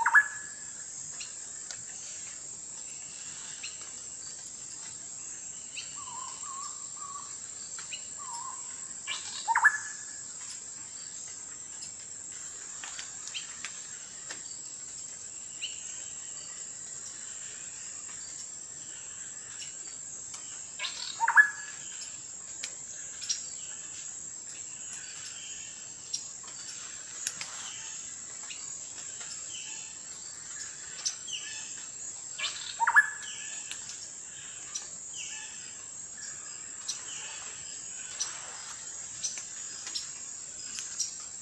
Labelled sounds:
Black-bellied Wren (Pheugopedius fasciatoventris)
- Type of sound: song